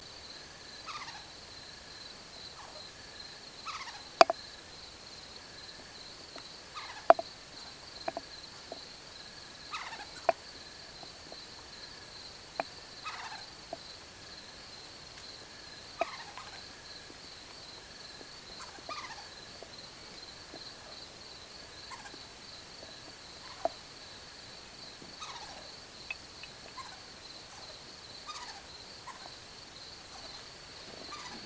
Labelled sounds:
Western Screech Owl (Megascops kennicottii)
- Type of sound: begging call
- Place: Angeles National Forest, Angeles Crest Highway mile 44.0, Los Angeles County, California, United States
- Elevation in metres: 1500
- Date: 2012-06-25 20:45
- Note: These are sounds of fledgling western screech owls. I saw two of them but the recording appears to capture sounds of at least three birds. They were in an area that burned extensively during the Station Fire in 2009. The vegetation has started to grow back; at the time of the recording, there was a mixture of live and dead oaks and a lot of poodle dog bush. The only modifications I made to the file were to crop it and to amplify the sound by a factor of two. I obtained the recording with an Olympus LS-10 equipped with a Sennheiser MKE-400 short shotgun microphone